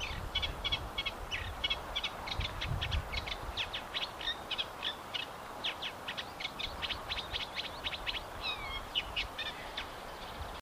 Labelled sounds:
African Reed Warbler (Acrocephalus baeticatus)
- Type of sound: song